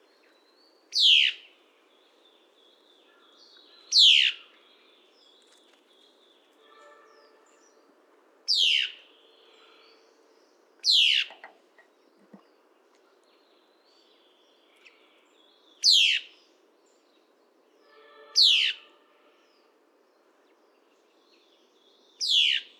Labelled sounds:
White-browed Laughingthrush (Pterorhinus sannio)
- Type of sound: call
- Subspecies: comis
- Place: Laifengshan National Forest Park, Tengchong, Yunnan, China
- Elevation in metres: 1800
- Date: 2014-03-08 10:30
- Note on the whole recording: Open mixed woodland with dense shrub. Normalised, 8dB NR, 12dB HP 500Hz